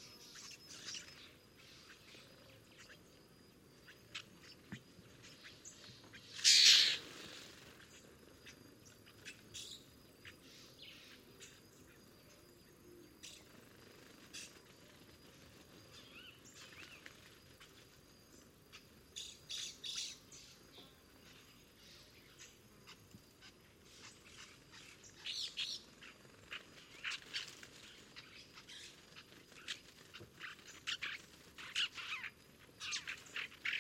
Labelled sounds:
Palmchat (Dulus dominicus)
- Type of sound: call